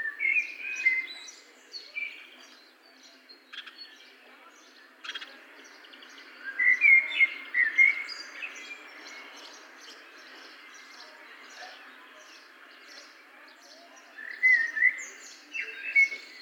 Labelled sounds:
Common Blackbird (Turdus merula)
- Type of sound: song